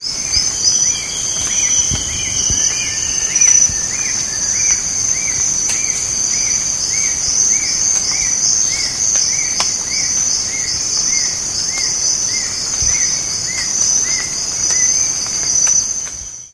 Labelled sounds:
Brown Nunlet (Nonnula brunnea)
- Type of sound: black-faced antbird, song
- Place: Shiripuno Lodge & Shiripuno Research Center, Ecuador
- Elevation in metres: 280
- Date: 2018-09-20 10:30